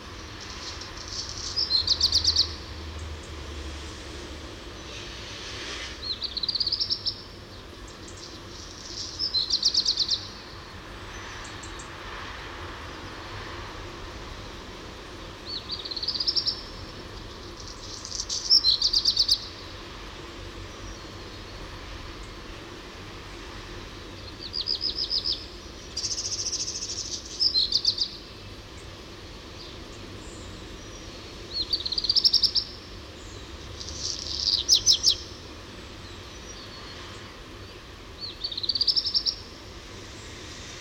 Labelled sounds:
Black Redstart (Phoenicurus ochruros)
- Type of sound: song